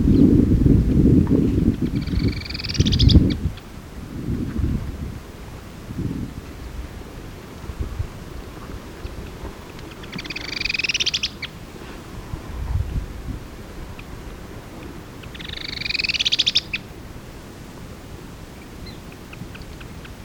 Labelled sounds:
Stout-billed Cinclodes (Cinclodes excelsior)